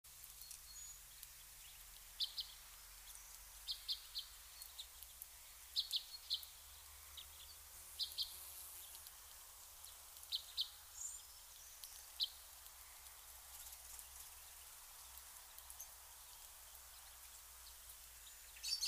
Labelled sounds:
Red Crossbill (Loxia curvirostra)
- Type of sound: call, flight call, song
- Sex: female, male
- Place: refugio de la serpiente, estepa, Sevilla, Andalucía, Spain
- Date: 2015-12-21